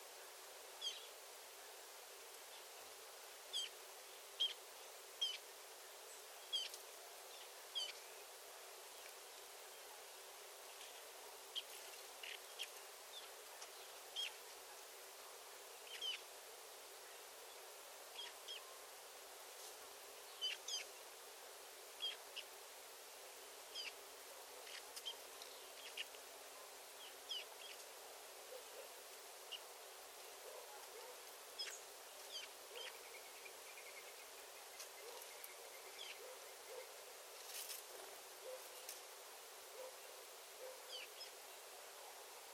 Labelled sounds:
Eurasian Blackcap (Sylvia atricapilla)
- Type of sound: call